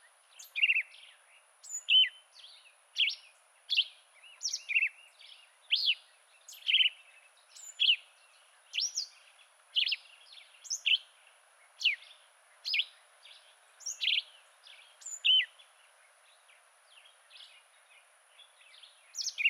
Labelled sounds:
Yellow-green Vireo (Vireo flavoviridis)
- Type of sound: song